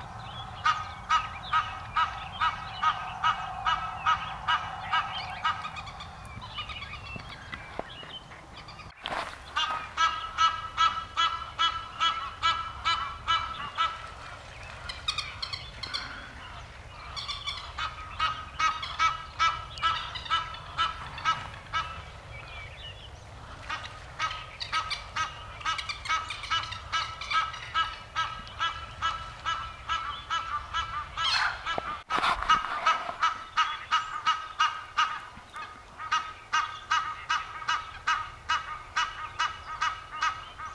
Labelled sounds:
Egyptian Goose (Alopochen aegyptiaca)
- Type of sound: call